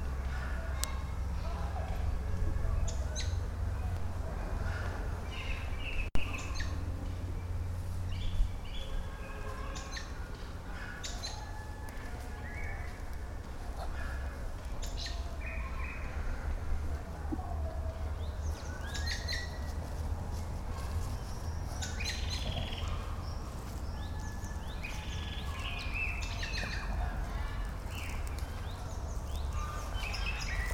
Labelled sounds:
Chinese Blackbird (Turdus mandarinus)
- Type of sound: song